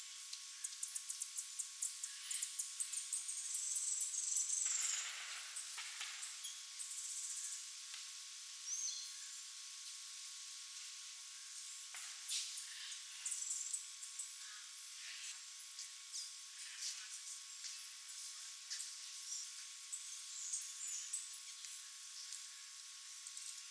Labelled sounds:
Hooded Tanager (Nemosia pileata)
- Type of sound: call, chip call, trill call
- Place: C.R.A.S., Campo Grande, Mato Grosso do Sul, Brazil
- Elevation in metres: 600
- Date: 2017-04-11 10:45